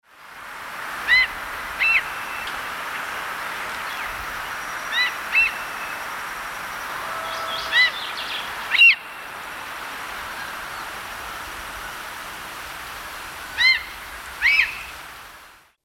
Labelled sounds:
Black-chested Buzzard-Eagle (Geranoaetus melanoleucus)
- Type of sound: call
- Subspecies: australis
- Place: Azuay: upper Yunguilla Valley, Ecuador
- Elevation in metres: 1650
- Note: Moore et al. 2013: Bird Sounds of Ecuador DVD Adult in flight